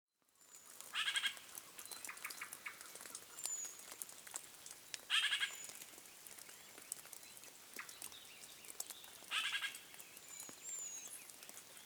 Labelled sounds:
White-winged Grosbeak (Mycerobas carnipes)
- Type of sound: call
- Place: Khakestar, Razavi Khorasan Province, Iran
- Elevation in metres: 1800
- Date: 2022-05-03 10:00
- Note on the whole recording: High-pass filtered. ls-5 + clippy em272